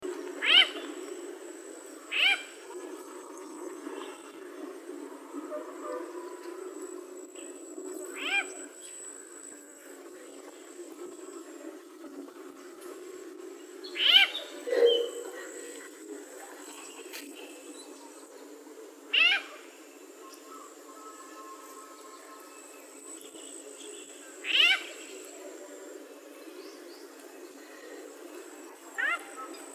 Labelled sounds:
Western Marsh Harrier (Circus aeruginosus)
- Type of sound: call, song
- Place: Shrigao, Bicholim, North Goa, Goa, India
- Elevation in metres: 0
- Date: 2014-02-05 10:01